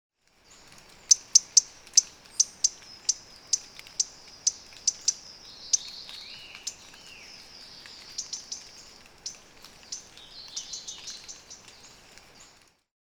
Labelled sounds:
Slaty-blue Flycatcher (Ficedula tricolor)
- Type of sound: call
- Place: Sau Kharak, Uttarakhand, India
- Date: 2019-07-10 10:01